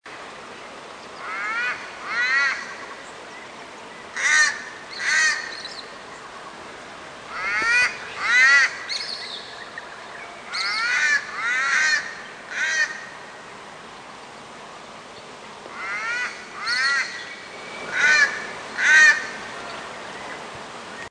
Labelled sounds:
Cuban Palm Crow (Corvus minutus)
- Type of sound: call
- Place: Finca La Belen, Camaguey, Cuba
- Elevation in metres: 120
- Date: 2011-04-07 09:00